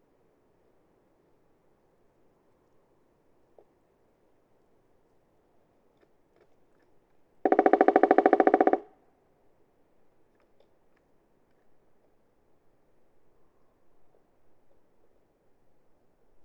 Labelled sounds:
Eurasian Three-toed Woodpecker (Picoides tridactylus)
- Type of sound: drumming